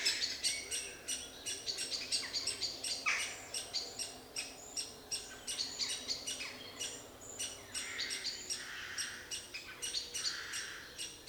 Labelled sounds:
Great Spotted Woodpecker (Dendrocopos major)